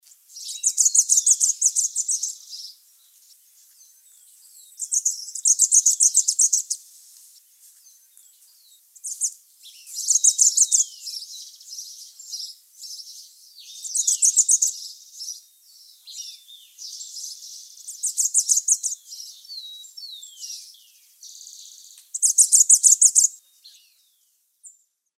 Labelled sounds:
Cinereous Conebill (Conirostrum cinereum)
- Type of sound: song
- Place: San Miguel de Azapa, XV Region, Chile
- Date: 1999-11-01